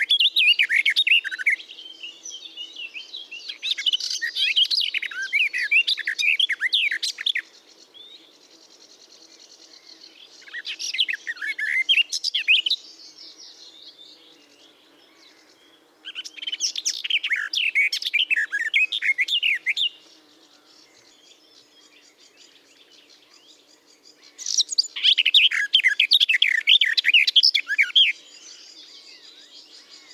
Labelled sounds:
Garden Warbler (Sylvia borin)
- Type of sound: song